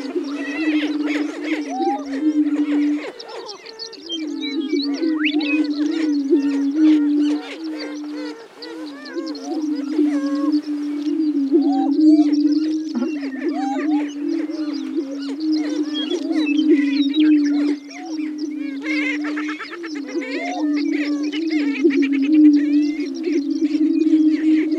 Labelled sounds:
Greater Prairie Chicken (Tympanuchus cupido)
- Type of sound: call